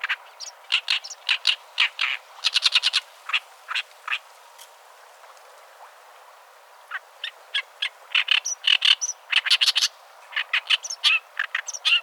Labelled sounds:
Oriental Reed Warbler (Acrocephalus orientalis)
- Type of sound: song